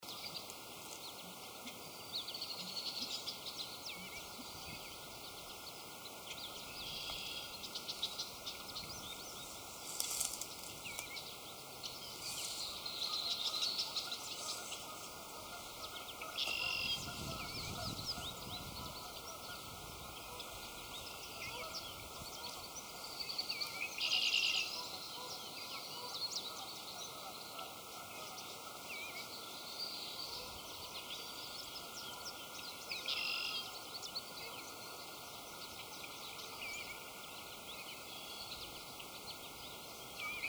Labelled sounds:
American Bittern (Botaurus lentiginosus)
- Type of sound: song
- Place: Stony Creek Metropark, Macomb County, Michigan, United States
- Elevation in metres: 240
- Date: 2016-05-07 19:00
- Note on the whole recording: Same bird as XC315463 and XC315750 but without any filter except buzz insect band out around 1.8kHz. Five calls, 0s, 1:15s, 2:22s, 3:20s, 4:41 and 5:53s, roughly once per minute. Each time a bloo bloonk-Adoonk bloonk-Ad bloonk-Ad